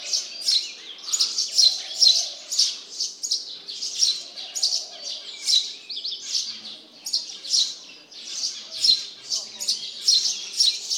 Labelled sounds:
Eurasian Tree Sparrow (Passer montanus)
- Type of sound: call
- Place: Xuanzhong Si (Temple), Jiaocheng, Shanxi Province, China
- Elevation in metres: 1000
- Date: 2017-05-15 07:30